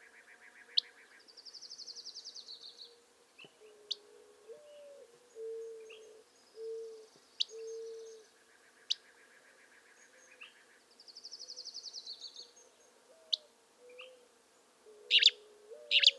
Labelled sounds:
American Grey Flycatcher (Empidonax wrightii)
- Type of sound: call